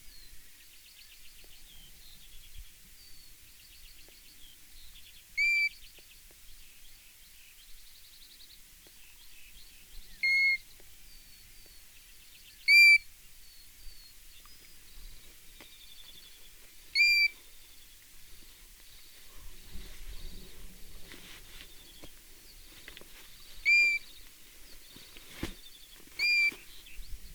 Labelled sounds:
European Golden Plover (Pluvialis apricaria)
- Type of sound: call